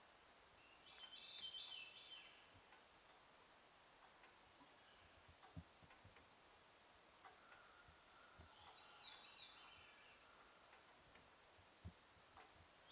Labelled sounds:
Veery (Catharus fuscescens)
- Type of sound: song
- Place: Mew Lake Campground, Nipissing District, Ontario, Canada
- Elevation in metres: 400
- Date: 2019-07-01 20:00